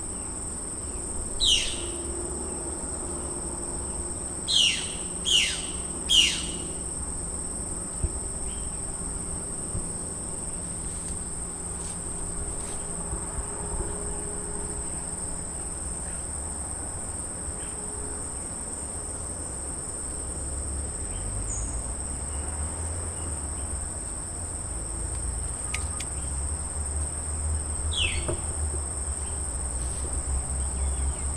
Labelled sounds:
Violaceous Jay (Cyanocorax violaceus)
- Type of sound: song
- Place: Villavicencio, Meta, Colombia
- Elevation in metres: 440
- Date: 2016-10-12 07:00
- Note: A flock about 5 individuals over canopy at gallery forest. Recording distance was 12 meters